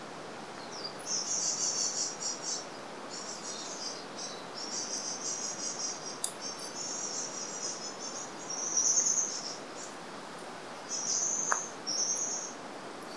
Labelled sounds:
White-bellied Erpornis (Erpornis zantholeuca)
- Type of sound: call, song
- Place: Erbazi Botanical Garden (near Taipei), New Taipei City, Taiwan
- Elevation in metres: 300
- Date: 2019-12-08 11:03
- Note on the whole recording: 一群約15隻綠畫眉群鳴,未與其他種鳥混群